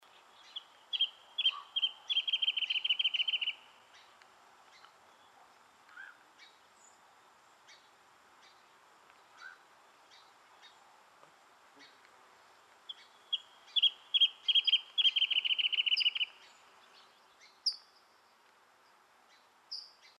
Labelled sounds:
Wrentit (Chamaea fasciata)
- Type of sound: song
- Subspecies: henshawi
- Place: Old Mission Dam, San Diego River, San Diego County, United States
- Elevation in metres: 100
- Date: 1995-07-08